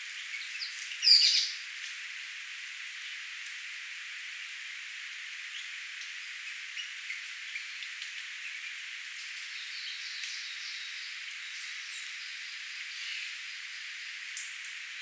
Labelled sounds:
Common Square-tailed Drongo (Dicrurus ludwigii)
- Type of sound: call
- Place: Funo camp, Chita Forest, southern Udzungwa Scarp, Tanzania
- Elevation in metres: 896
- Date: 2019-07-06 17:14